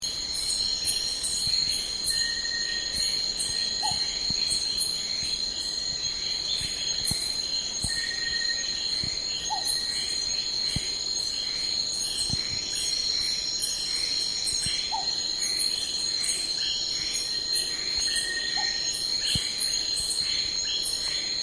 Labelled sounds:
Luzon Hawk-Owl (Ninox philippensis)
- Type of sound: song
- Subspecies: centralis
- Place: Negros; Mt. Canlaon, Philippines
- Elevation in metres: 800
- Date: 2010-04-29
- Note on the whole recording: Previously published on AVoCet as AV10699. Certainty: 100%. ID determined by: not specifically indicated; recordist normally sees birds recorded and indicates if any question; distinctive. GPS: estimate from Google Earth